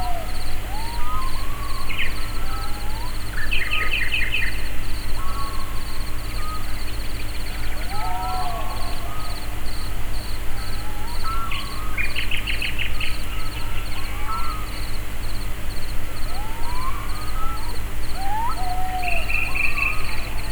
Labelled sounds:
Eurasian Scops Owl (Otus scops)